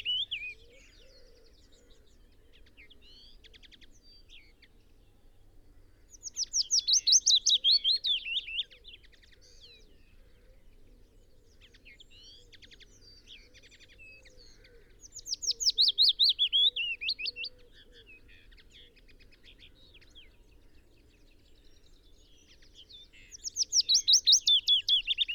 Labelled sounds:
Willow Warbler (Phylloscopus trochilus)
- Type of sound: song